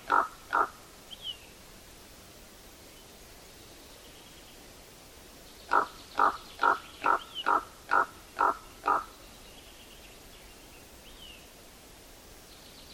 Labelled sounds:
Northern Raven (Corvus corax)
- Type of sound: call